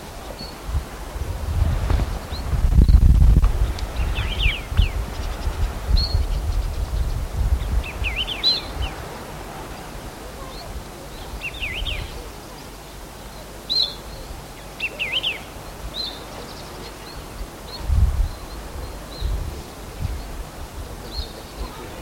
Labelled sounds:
Brown-cheeked Laughingthrush (Trochalopteron henrici)
- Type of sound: song